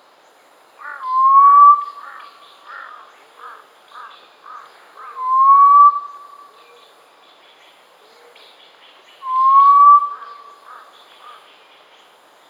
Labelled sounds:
Hill Partridge (Arborophila torqueola)
- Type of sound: song